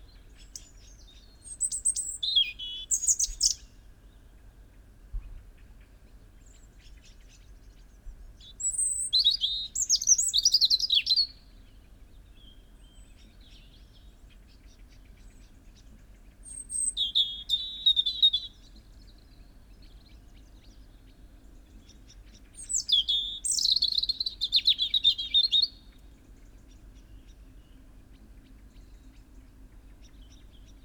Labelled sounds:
European Robin (Erithacus rubecula)
- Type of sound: song